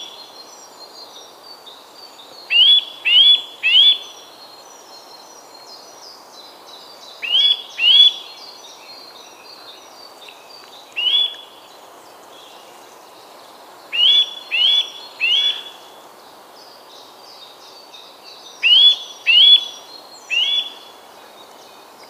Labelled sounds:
Eurasian Nuthatch (Sitta europaea)
- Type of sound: song